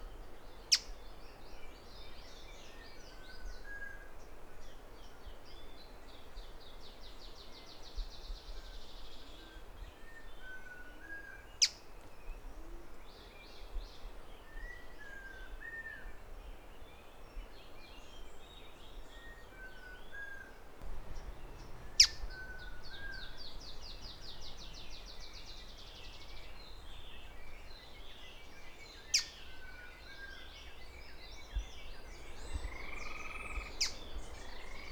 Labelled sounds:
Ash-colored Tapaculo (Myornis senilis)
- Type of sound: call
- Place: Cundinamarca, Guasca, Reserva Forestal Río Blanco, Finca Carpatos, Palacio, Colombia
- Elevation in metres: 3000
- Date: 2016-01-10 06:30